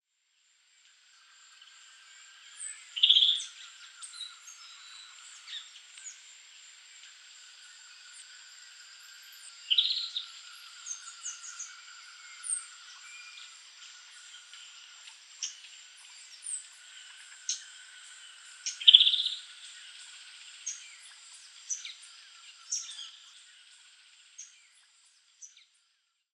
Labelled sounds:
Blue Cotinga (Cotinga nattererii)
- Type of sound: song
- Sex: male
- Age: adult
- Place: Parque Nacional Natural Utría, Choco, Colombia
- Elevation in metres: 10
- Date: 2018-10-19 07:30